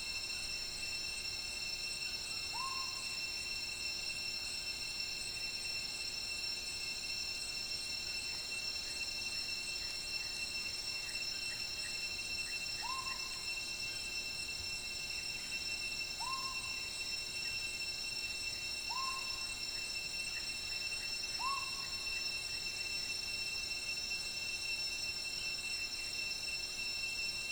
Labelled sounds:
Asian Barred Owlet (Glaucidium cuculoides)
- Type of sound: call
- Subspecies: deignani
- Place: Sangkrous Preychheu Community Forest, Cambodia
- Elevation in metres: 60
- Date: 2010-11-13 08:00
- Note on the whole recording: This is the second part of a longer recording...XC87810 is the first part